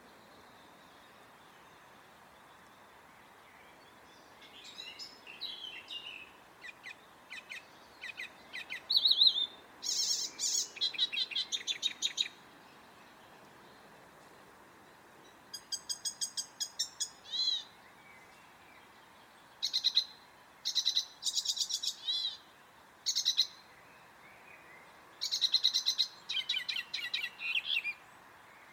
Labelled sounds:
Icterine Warbler (Hippolais icterina)
- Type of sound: song